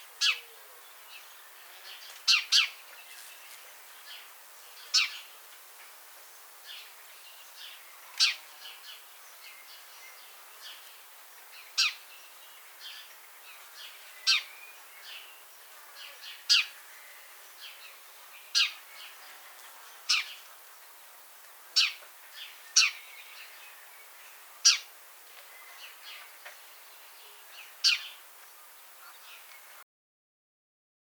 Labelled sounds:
House Sparrow (Passer domesticus)
- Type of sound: call